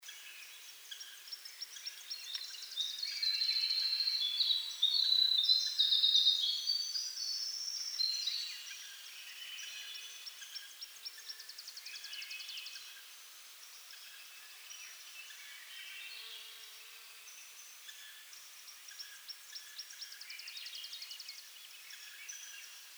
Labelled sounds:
Winter Wren (Troglodytes hiemalis)
- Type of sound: song
- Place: Beaver Lake Recreation Site, Liard Highway Km 10, British Columbia, Canada
- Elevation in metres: 550
- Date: 2014-06-15 05:43
- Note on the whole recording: interval shortened at 1:44; Individual No 1, 1st recording, natural vocalization